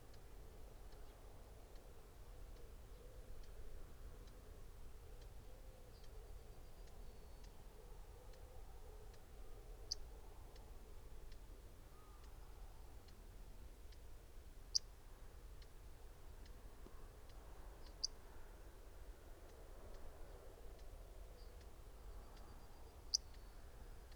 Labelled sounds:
Corn Bunting (Emberiza calandra)
- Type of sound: call